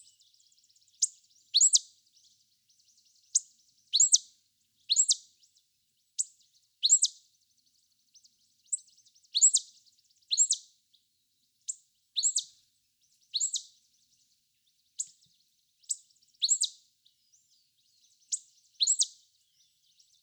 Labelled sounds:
Bridled Sparrow (Peucaea mystacalis)
- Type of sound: song